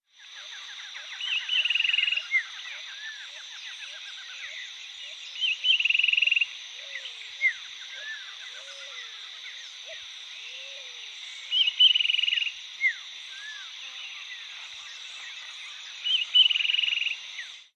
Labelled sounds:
Ashy-headed Greenlet (Hylophilus pectoralis)
- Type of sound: song
- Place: Quebrada Upaquihua, San Martín, Peru
- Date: 2008-01-02 06:45
- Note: ID certainty 100%. (Archiv. tape 525 side A track 8 seq. B)